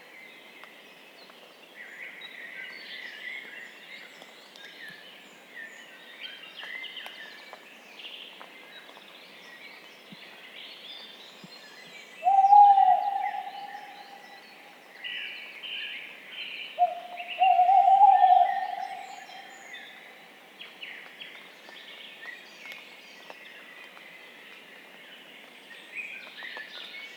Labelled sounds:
Tawny Owl (Strix aluco)
- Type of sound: song